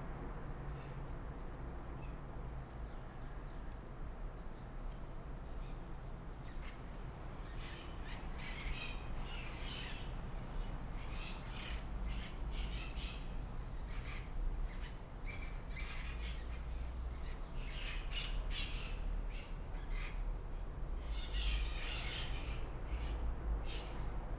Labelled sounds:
Mitred Parakeet (Psittacara mitratus)